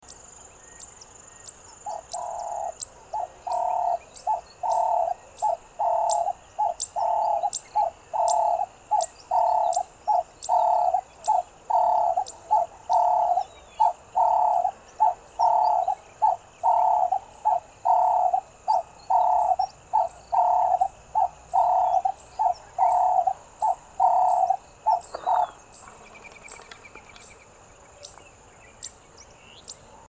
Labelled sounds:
Ring-necked Dove (Streptopelia capicola)
- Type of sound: song
- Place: Lazy J Ranch, Lusaka, Zambia
- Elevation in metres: 1300
- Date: 2023-12-23